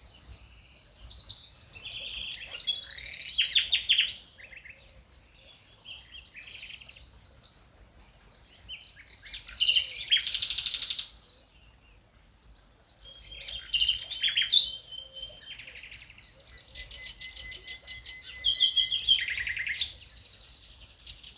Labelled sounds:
Common Nightingale (Luscinia megarhynchos)
- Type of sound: song